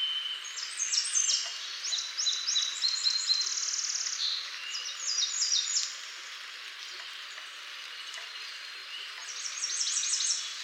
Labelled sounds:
Song Sparrow (Melospiza melodia)
- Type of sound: song